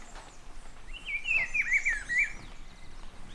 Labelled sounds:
Black-billed Peppershrike (Cyclarhis nigrirostris)
- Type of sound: song
- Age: adult
- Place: Cabañas San Isidro, Cosanga, Quijos, Napo, Ecuador
- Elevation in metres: 2100
- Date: 2022-07-16 09:00